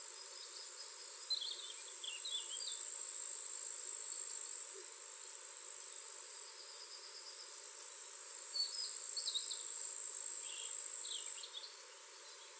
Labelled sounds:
European Robin (Erithacus rubecula)
- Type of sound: song